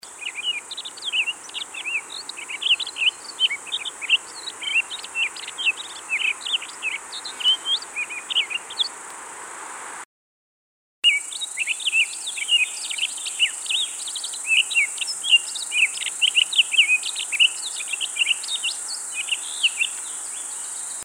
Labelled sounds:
Townsend's Solitaire (Myadestes townsendi)
- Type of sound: song
- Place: Tahoe National Forest. Jones Valley, United States
- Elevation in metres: 1900
- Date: 2000-06-16 10:26
- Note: Coniferous forest. Single bird perched 30m up on top of bare tree. Two cuts, at 80m and 10m from base of tree. Much wind noise filtered out